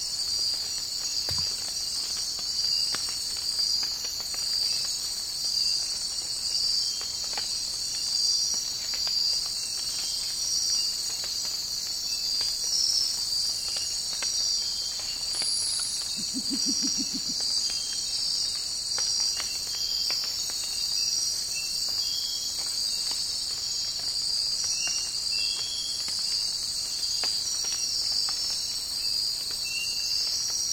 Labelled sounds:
Spectacled Owl (Pulsatrix perspicillata)